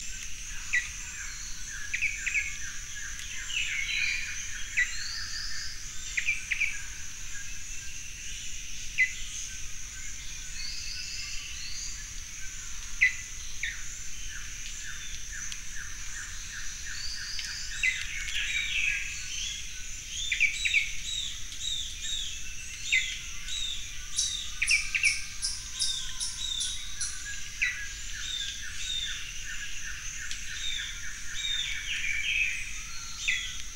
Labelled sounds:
Black-chested Tyrant (Taeniotriccus andrei)
- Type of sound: song
- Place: Carajás, Rio Parauapebas trail, Pará, Brazil
- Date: 2005-01-10 10:00
- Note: ID certainty 100%. (Archiv. tape 351 side B track 4 seq. A)